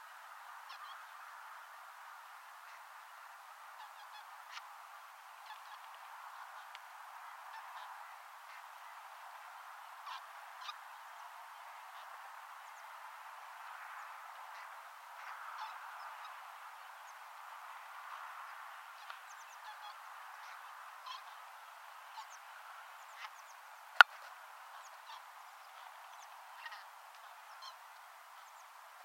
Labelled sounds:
Greater White-fronted Goose (Anser albifrons)
- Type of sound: call